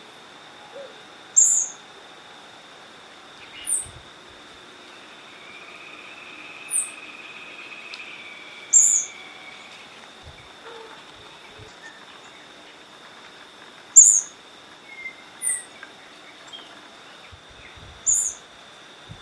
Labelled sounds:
Variegated Flycatcher (Empidonomus varius)
- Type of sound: call
- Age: adult
- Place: Santa Rita do Novo Destino, Goiás, Chácara Jayrson, Brazil
- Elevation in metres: 500
- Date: 2021-09-08 16:37